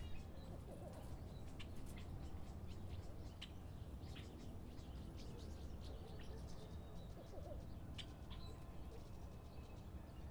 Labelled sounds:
Red-winged Blackbird (Agelaius phoeniceus)
- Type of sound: song